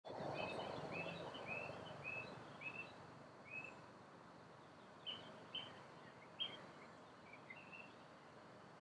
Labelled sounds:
Song Thrush (Turdus philomelos)
- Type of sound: song
- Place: Maggia, Vallemaggia, Ticino, Switzerland
- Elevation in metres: 380
- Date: 2017-05-22 09:30